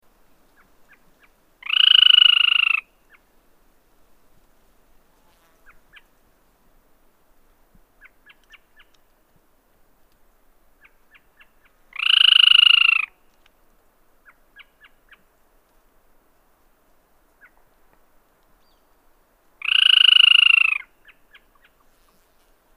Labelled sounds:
Pale-bellied Tapaculo (Scytalopus griseicollis)
- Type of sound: call
- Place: Parque Nacional Natural Chingaza, Cundinamarca, Colombia
- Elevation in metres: 3200
- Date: 2011-06-06 13:00